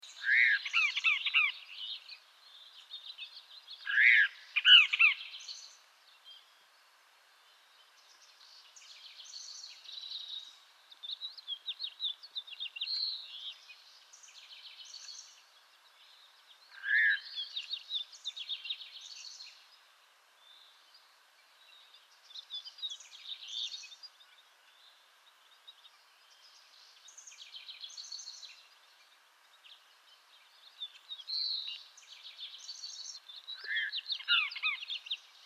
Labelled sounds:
Cassin's Kingbird (Tyrannus vociferans)
- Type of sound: call
- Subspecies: vociferans
- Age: adult
- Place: Mike's Sky Rancho, Sierra San Pedro Martir, Baja California, Mexico
- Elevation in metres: 1200
- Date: 2021-05-18 06:23
- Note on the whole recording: regular calling from high in a pinyon pine, then one of the pair got a big piece of fluff, and both came over to a willow tree where they are planning a nest, followed by much excited calling after 2:31, including low-decibel whirring calls after 2:51 to 3:16, and low rasps as after 4:02 and 5:08 to 5:41, as they worked around the developing nest stie; interval shortened at 5:42, more calling, with excited trilling after 8:12 (many wood-pewee excited trills prior to that)